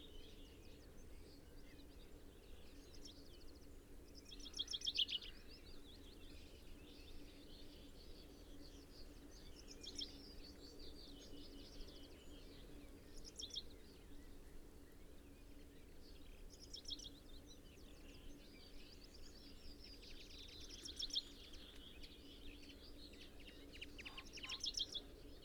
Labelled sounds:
Common Chaffinch (Fringilla coelebs)
- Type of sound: song